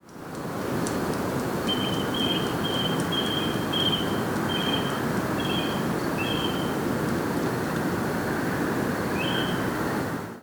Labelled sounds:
Eurasian Stone-curlew (Burhinus oedicnemus)
- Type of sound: call, nocturnal flight call
- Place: Quinta Palmeiras (near Luz (Luz de Tavira)), Tavira, Faro, Portugal
- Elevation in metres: 20
- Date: 2023-04-07 01:03